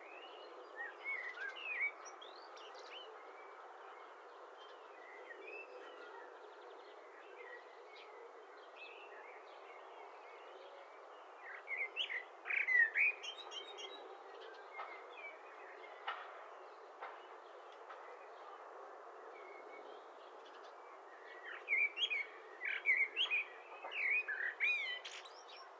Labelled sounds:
Common Blackbird (Turdus merula)
- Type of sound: song